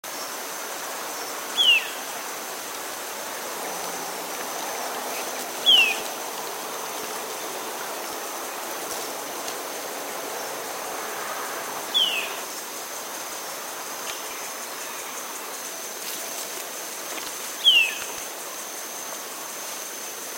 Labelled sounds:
Crane Hawk (Geranospiza caerulescens)
- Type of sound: call
- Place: Campo Mourão, Paraná, Brazil
- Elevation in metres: 650
- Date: 2019-03-19 12:00